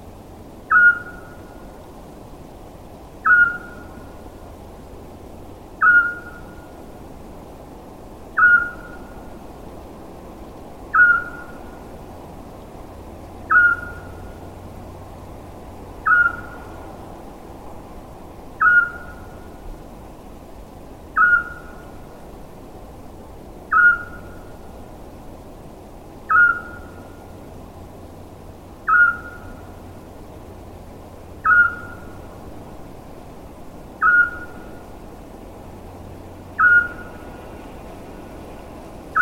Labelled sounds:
Eurasian Scops Owl (Otus scops)
- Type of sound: song